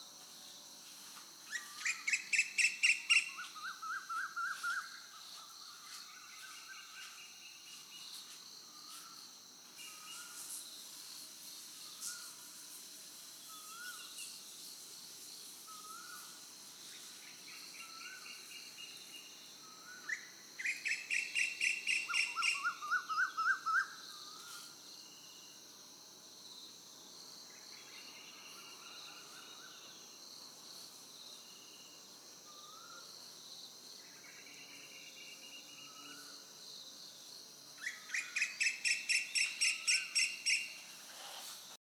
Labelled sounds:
Asian Koel (Eudynamys scolopaceus)
- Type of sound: song